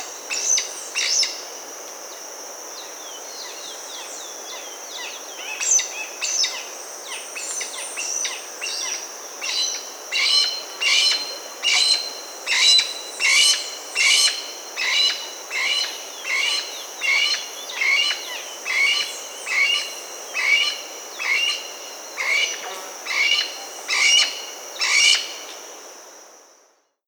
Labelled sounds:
Chestnut-eared Aracari (Pteroglossus castanotis)
- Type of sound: call
- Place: Nuevo Mundo, Resguardo Indígena Jardín de la Sierra, Orito, Putumayo, Colombia
- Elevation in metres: 1200
- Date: 2019-01-03 09:00